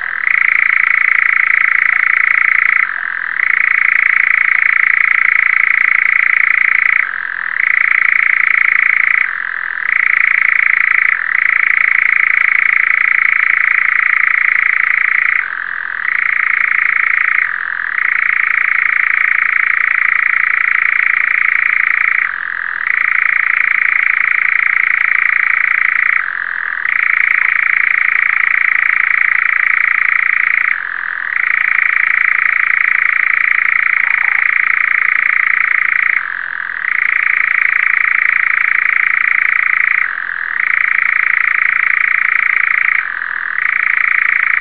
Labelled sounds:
European Nightjar (Caprimulgus europaeus)
- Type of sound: song